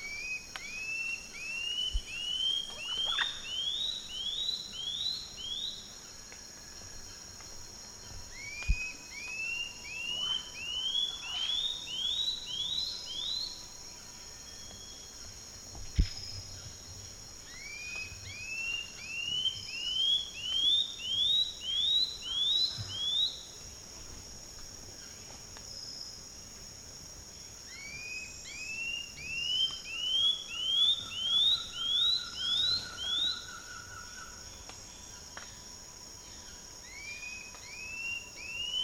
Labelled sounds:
Common Scale-backed Antbird (Willisornis poecilinotus)